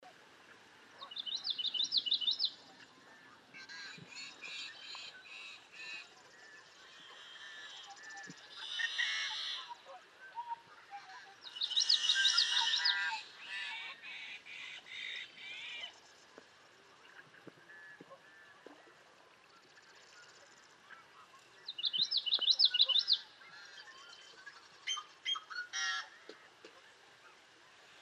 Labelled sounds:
Common Yellowthroat (Geothlypis trichas)
- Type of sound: song
- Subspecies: occidentalis
- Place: Bear River Migratory Bird Refuge, Box Elder County, UT, United States
- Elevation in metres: 1300
- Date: 2018-06-15 06:12